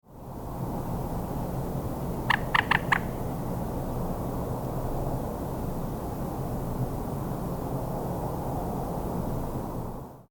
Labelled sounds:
Common Moorhen (Gallinula chloropus)
- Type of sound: nocturnal flight call
- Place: Pihlajamäki, Helsinki, Uusimaa, Finland
- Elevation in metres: 40
- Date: 2020-04-12 02:18